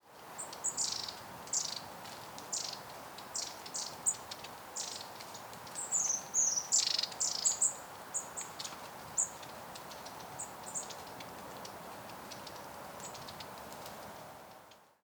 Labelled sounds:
Long-tailed Tit (Aegithalos caudatus)
- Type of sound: alarm call, call
- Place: Gemeinde Röns (near Röns), Feldkirch District, Vorarlberg, Austria
- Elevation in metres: 600
- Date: 2021-11-27 08:30
- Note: flock of ~10-12 Ind. in dense scrub at the forest edge, sunrise, frosty morning, quite close together, some preening, some moving higher up into the canopy